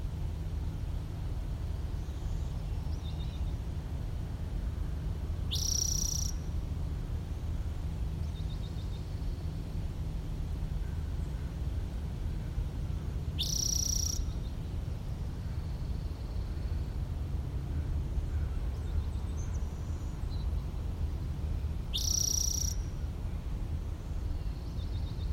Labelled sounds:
Spotted Towhee (Pipilo maculatus)
- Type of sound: song